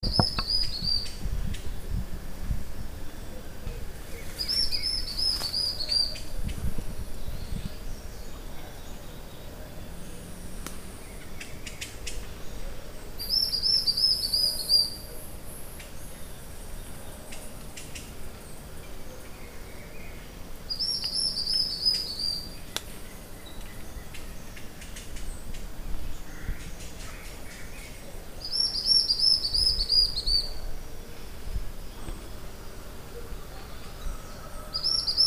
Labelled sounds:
White-bibbed Antbird (Myrmoderus loricatus)
- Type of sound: song
- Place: Reserva Biológica Municipal Poço D'Anta, Brazil
- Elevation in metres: 850
- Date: 2014-01-05 06:00